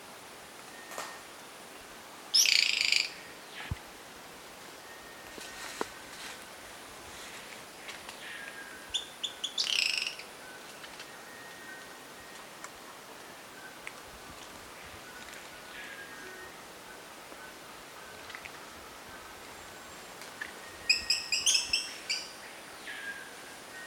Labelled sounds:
Black Manakin (Xenopipo atronitens)
- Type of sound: call
- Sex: male
- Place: Sistemas de Trilhas do PPBio, Parque Nacional do Viruá, Caracaraí, Roraima, Brazil
- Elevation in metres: 80
- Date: 2018-03-17 07:30